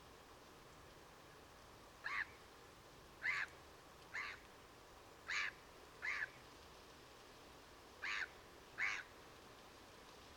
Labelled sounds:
Black-headed Gull (Chroicocephalus ridibundus)
- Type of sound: nocturnal flight call
- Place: Helgoland, Germany
- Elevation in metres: 10
- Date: 2021-11-02 23:30